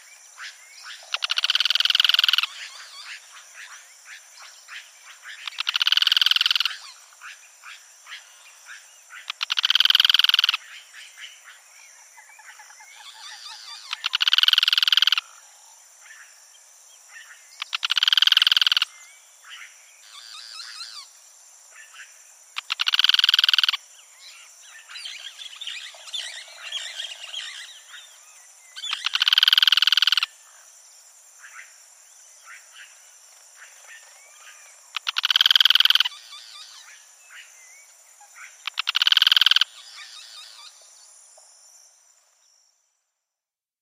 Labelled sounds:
Yellow-chinned Spinetail (Certhiaxis cinnamomeus)
- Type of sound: song
- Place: Reserva Ecológica de Guapi Açu (REGUA), RJ, Brazil
- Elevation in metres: 30
- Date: 2015-10-22 15:30